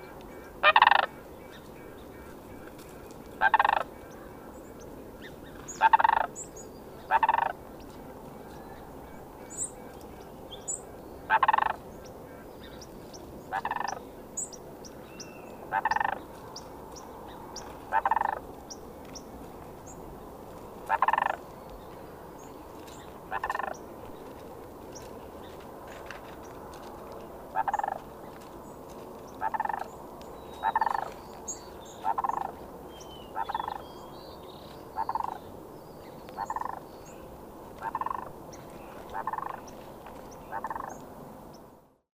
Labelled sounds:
Sandhill Crane (Antigone canadensis)
- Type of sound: flight call